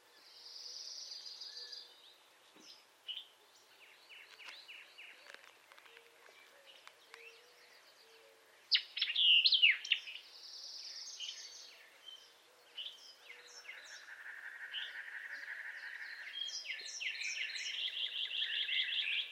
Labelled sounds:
White-eyed Vireo (Vireo griseus)
- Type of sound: song